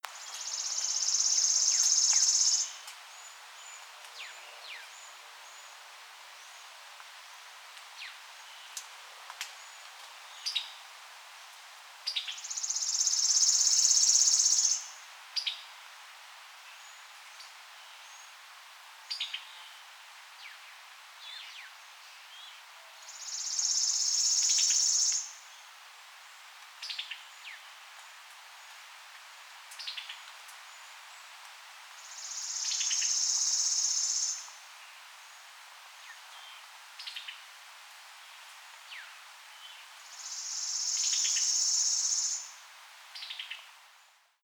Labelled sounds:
Worm-eating Warbler (Helmitheros vermivorum)
- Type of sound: song
- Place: Crow's Nest Natural Area Preserve, Stafford County, Virginia, United States
- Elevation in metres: 50
- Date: 2017-06-10 12:15
- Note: Field Number: VA2017 JRS 22